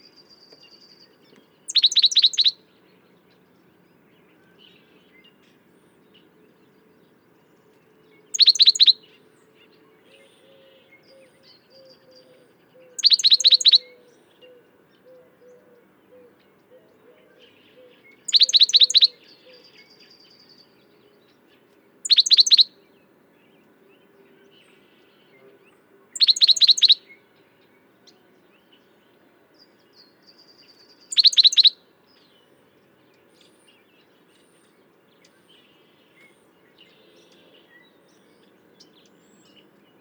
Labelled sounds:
Oak Titmouse (Baeolophus inornatus)
- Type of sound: song